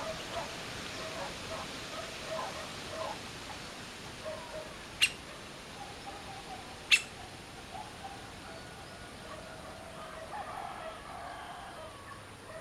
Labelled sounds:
Great Spotted Woodpecker (Dendrocopos major)
- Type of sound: call